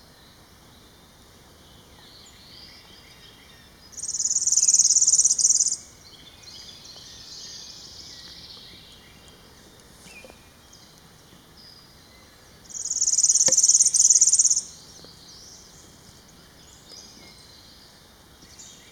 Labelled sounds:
Worm-eating Warbler (Helmitheros vermivorum)
- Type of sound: song